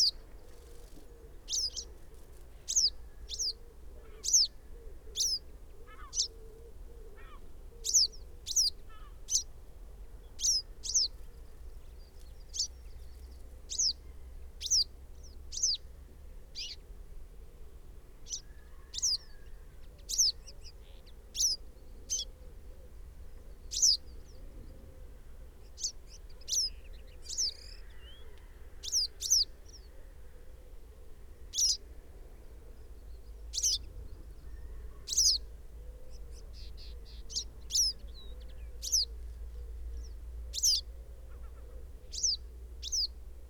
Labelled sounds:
Western Yellow Wagtail (Motacilla flava)